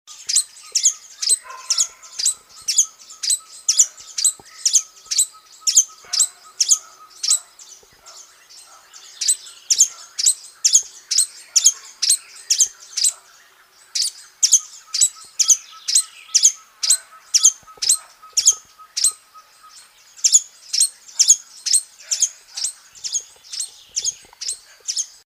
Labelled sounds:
Buffy Hummingbird (Leucippus fallax)
- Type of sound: song
- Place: Puente Torres, Lara, Venezuela
- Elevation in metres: 460
- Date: 2009-02-18